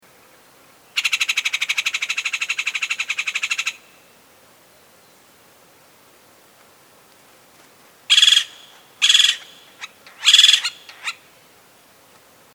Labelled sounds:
Hoffmann's Woodpecker (Melanerpes hoffmannii)
- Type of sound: call
- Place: La Ensenada Lodge, Puntarenas, Costa Rica
- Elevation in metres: 20
- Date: 2019-02-06